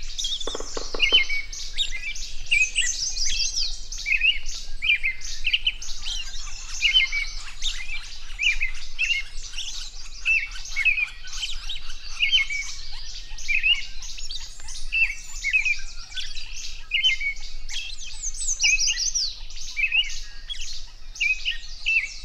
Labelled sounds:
Yellow-bellied Sapsucker (Sphyrapicus varius)
- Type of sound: km south of Fishing Lake, SK ? call, drumming
- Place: Canada
- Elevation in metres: 3
- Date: 2013-05-28 04:29